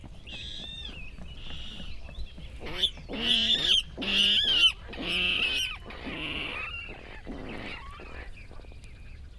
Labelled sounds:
Water Rail (Rallus aquaticus)
- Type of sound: call, call from pair
- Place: Jakubovské rybníky, Slovakia
- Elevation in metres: 146
- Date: 2012-05-12 6:00
- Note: Second pair in the distance